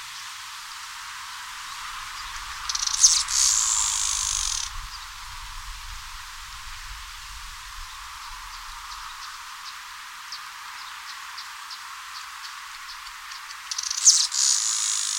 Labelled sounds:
Southern Masked Weaver (Ploceus velatus)
- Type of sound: song